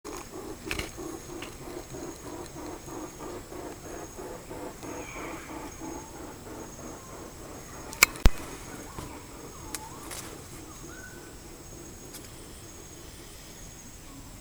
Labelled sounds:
Blyth's Hornbill (Rhyticeros plicatus)
- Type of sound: wing sounds
- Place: Waigeo, Raja Ampat Islands, West Papua, camp off of Orobiai River, Indonesia
- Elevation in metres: 50
- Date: 2012-10-25 09:19